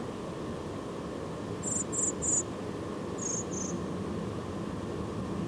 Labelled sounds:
Common Blackbird (Turdus merula)
- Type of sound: call, flight call, nocturnal flight call
- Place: Great Britain (near Scopwick), Lincolnshire, England, United Kingdom
- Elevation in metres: 20
- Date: 2020-11-08 20:36
- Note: Recorder runs all night in garden